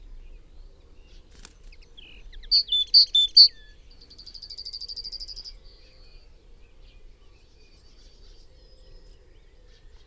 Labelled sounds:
Great Tit (Parus major)
- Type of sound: song
- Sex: male
- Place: Ryedale District (near Helperthorpe), North Yorkshire, England, United Kingdom
- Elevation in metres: 80
- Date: 2011-04-24 06:04